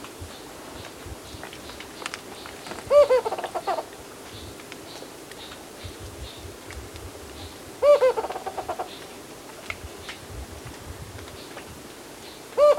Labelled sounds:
Jocotoco Antpitta (Grallaria ridgelyi)